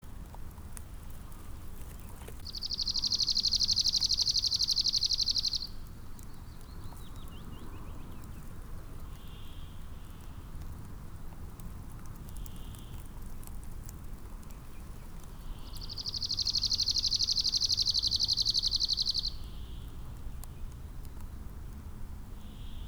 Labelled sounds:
Arctic Warbler (Phylloscopus borealis)
- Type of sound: song
- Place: Noyabrsk, Gorod Noyabr'sk, Yamalo-Nenetskiy, Russian Federation
- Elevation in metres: 100
- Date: 2018-06-11 05:30